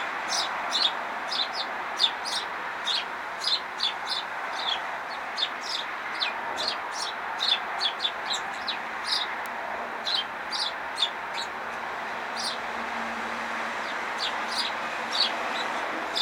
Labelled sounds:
House Sparrow (Passer domesticus)
- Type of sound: call